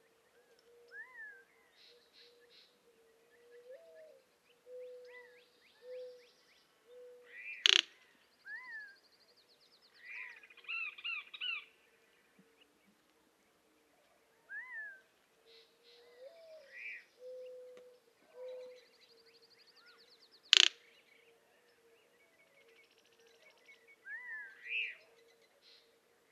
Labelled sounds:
Greater Roadrunner (Geococcyx californianus)
- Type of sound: bill rattle